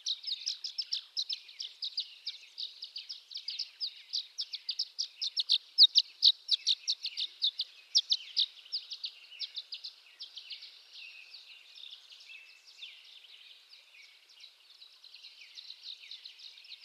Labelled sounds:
Violet-green Swallow (Tachycineta thalassina)
- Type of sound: dawn song